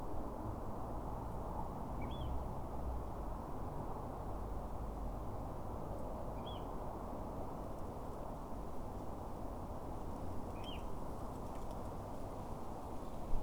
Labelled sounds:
Eurasian Oystercatcher (Haematopus ostralegus)
- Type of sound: nocturnal flight call
- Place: Great Britain (near Huddersfield), West Yorkshire, England, United Kingdom
- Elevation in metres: 150
- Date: 2021-04-04 21:48